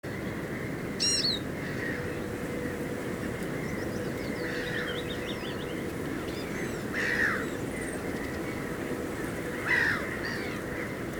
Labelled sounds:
Eurasian Siskin (Spinus spinus)
- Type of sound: call, song
- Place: Novocheboksarsk, gorod Novocheboksarsk, Chuvash Republic, Russian Federation
- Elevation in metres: 60
- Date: 2016-04-24 08:30